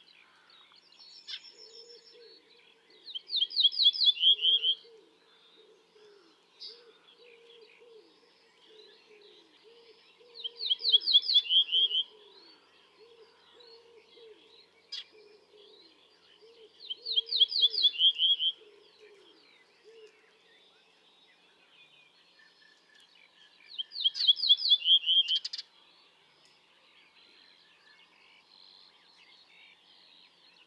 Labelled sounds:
Ortolan Bunting (Emberiza hortulana)
- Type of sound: song